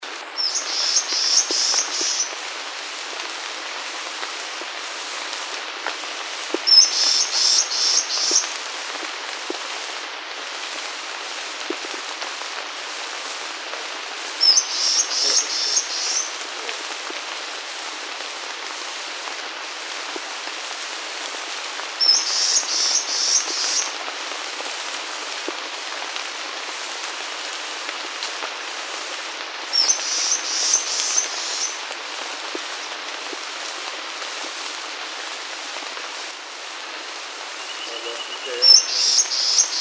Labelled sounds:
Rufous-tailed Antbird (Drymophila genei)
- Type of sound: song
- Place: Brazil Itatiaia National Park - Agulhas Negras road, Brazil
- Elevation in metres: 1825
- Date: 2006-03-06 08:30